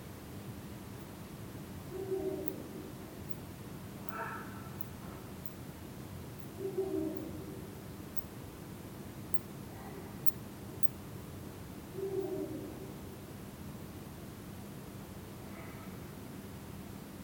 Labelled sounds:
Eurasian Eagle-Owl (Bubo bubo)